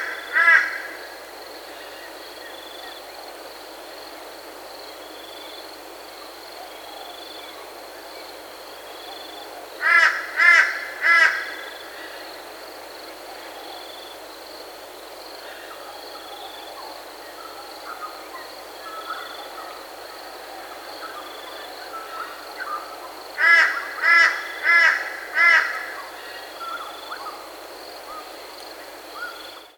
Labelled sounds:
Torresian Crow (Corvus orru)
- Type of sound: call